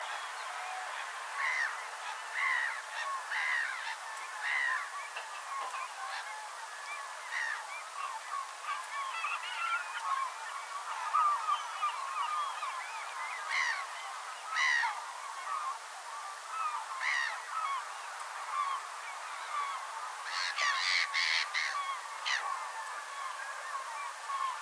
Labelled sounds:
Black-headed Gull (Chroicocephalus ridibundus)
- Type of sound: call
- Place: Kristoffervalen, Karlsøy, Troms, Norway
- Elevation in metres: 0
- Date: 2018-04-14 08:30
- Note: ZOOM H6 SENNHEISER ME-62 Tern-like call from open ocean location in Troms county. Thanks to Karl-Birger Strann for solving this mystery!